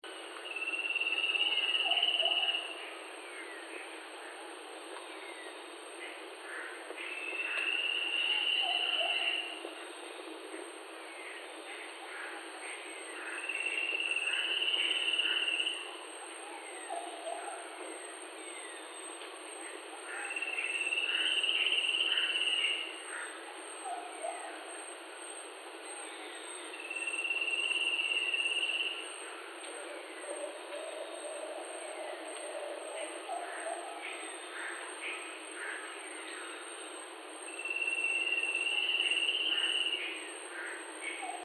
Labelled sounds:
Trilling Gnatwren (Ramphocaenus melanurus)
- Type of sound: song
- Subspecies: amazonum
- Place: Machadinho d'Oeste, Rondônia, Brazil
- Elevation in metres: 90
- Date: 2014-02-09 09:00